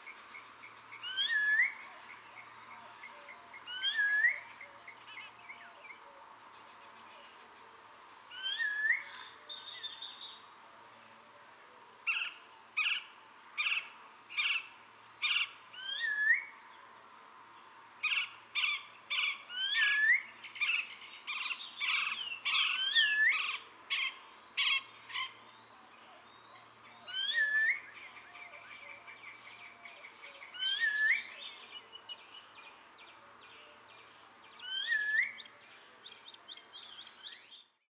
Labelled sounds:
Clay-colored Thrush (Turdus grayi)
- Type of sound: call